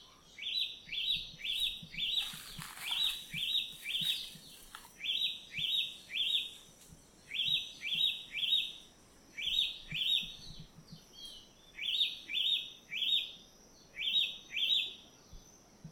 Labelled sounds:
Melanesian Flycatcher (Myiagra caledonica)
- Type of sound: call
- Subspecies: melanura
- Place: Nusemetu conservation area, Vanuatu
- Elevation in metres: 240
- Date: 2020-09-20 07:00